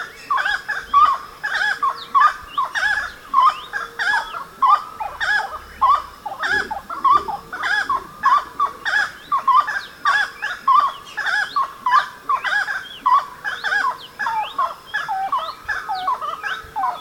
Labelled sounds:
Grey-cowled Wood Rail (Aramides cajaneus)
- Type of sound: call